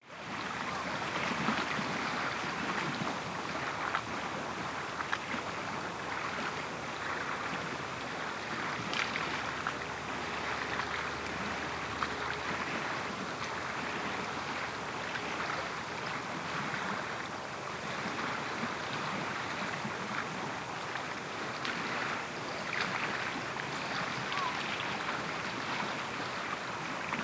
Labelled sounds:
Eurasian Bittern (Botaurus stellaris)
- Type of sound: nocturnal flight call
- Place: Yumurtalık Lagünleri Milli Parkı (Halep çamı ormanı), Adana, Turkey
- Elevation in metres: 0
- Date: 2020-12-13 21:05
- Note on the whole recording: Very likely same bird as XC614943, the recorders were 1.1 km apart. High-pass filtered (250Hz, 6dB). d100 + clippy em272 stereo